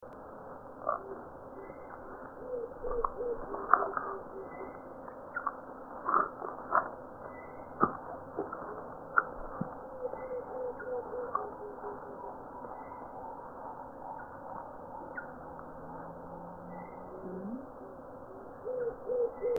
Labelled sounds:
Eastern Bronze-naped Pigeon (Columba delegorguei)
- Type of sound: song
- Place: Dlinza Forest Nature Reserve, Kwazulu-Natal, South Africa
- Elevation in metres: 550
- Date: 2018-12-29 7:31